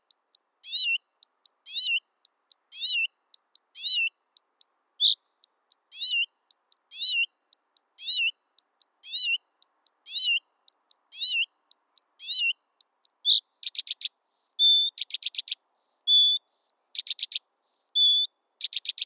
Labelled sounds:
Blyth's Reed Warbler (Acrocephalus dumetorum)
- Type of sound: song